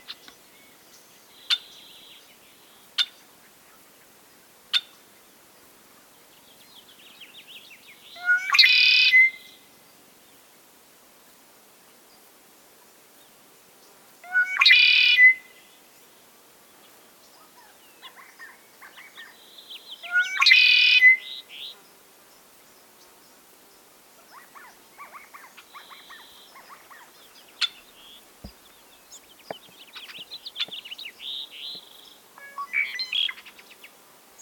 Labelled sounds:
Red-winged Blackbird (Agelaius phoeniceus)
- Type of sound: song
- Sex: male
- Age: adult
- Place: Sageland, Kern County, California, United States
- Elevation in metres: 1200
- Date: 2022-04-04 07:00